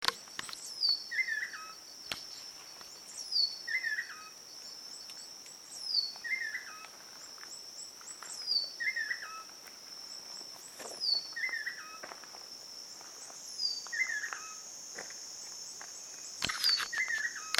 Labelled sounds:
White-breasted Wood Wren (Henicorhina leucosticta)
- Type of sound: song
- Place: Maceo, Antioquia, Colombia
- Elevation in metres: 260
- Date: 2015-04-10 16:00